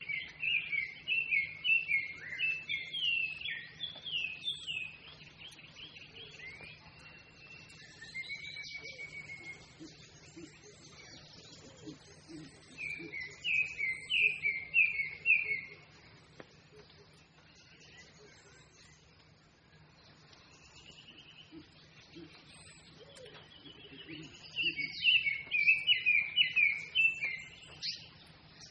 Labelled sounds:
African Thrush (Turdus pelios)
- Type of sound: song
- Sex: male
- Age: adult
- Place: Speke Bay Lodge, Tanzania
- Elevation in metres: 1100
- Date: 2023-11-27 8:23